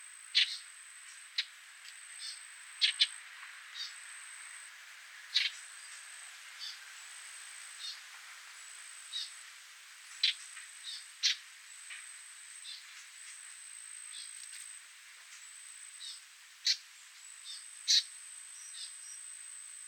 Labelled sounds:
House Wren (Troglodytes aedon)
- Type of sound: call
- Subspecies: beani
- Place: San Miguel, Cozumel, Quintana Roo, Mexico
- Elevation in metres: 10
- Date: 2016-08-11 15:00